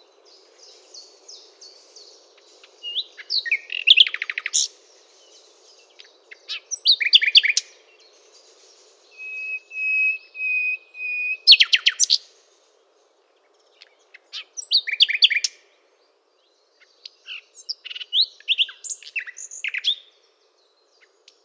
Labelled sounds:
Common Nightingale (Luscinia megarhynchos)
- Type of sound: song